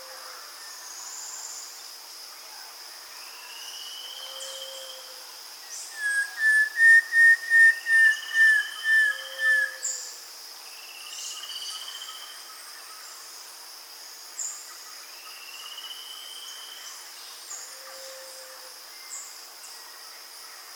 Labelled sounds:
Streak-chested Antpitta (Hylopezus perspicillatus)
- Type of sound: song